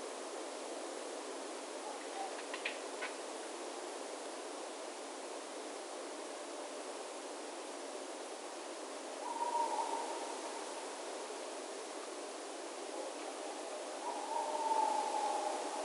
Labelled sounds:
Tawny Owl (Strix aluco)
- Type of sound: call